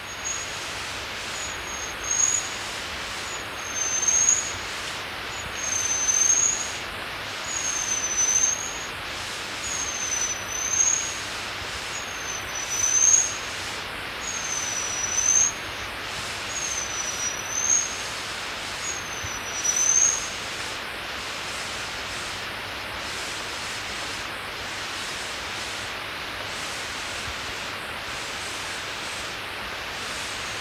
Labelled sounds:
Andean Laniisoma (Laniisoma buckleyi)